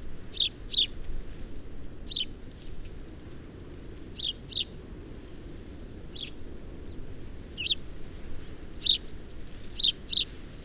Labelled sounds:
Eurasian Tree Sparrow (Passer montanus)
- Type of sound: call